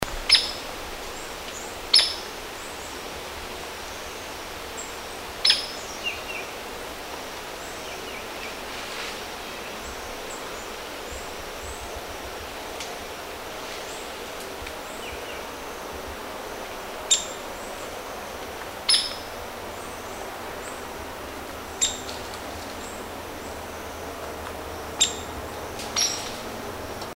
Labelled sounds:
Hairy Woodpecker (Leuconotopicus villosus)
- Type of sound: call
- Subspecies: audubonii
- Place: Foothills Parkway, Walland, Tennessee, United States
- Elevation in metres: 150
- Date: 2011-09-28